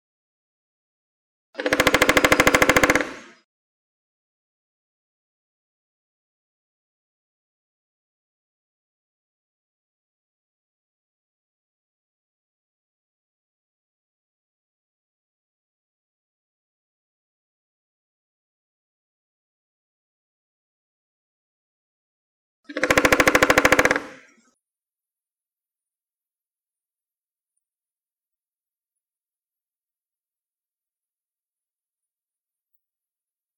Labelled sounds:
Eurasian Three-toed Woodpecker (Picoides tridactylus)
- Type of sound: drumming